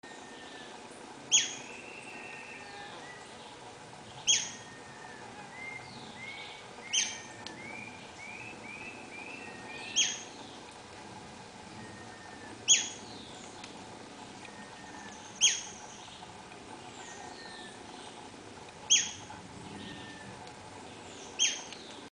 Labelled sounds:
Russet-winged Spadebill (Platyrinchus leucoryphus)
- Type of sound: call
- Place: RPPN Chácara Edith, Brusque, Santa Catarina, Brazil
- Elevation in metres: 50
- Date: 2010-12-19 10:00